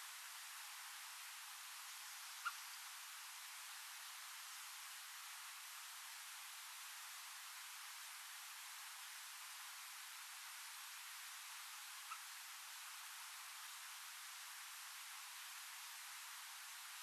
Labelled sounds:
European Robin (Erithacus rubecula)
- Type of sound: call